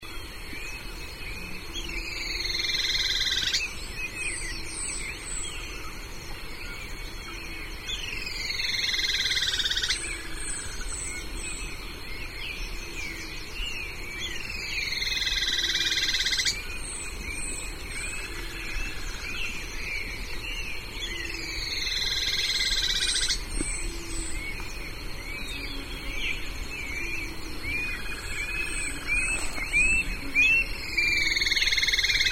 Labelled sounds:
White-throated Spadebill (Platyrinchus mystaceus)
- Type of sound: song
- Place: Boa Nova, BA - wet forest, Brazil
- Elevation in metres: 700
- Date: 2001-11-07 05:04
- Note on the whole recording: in low scrub near forest - natural and after playback - imitation of Glaucidium minutissimum in background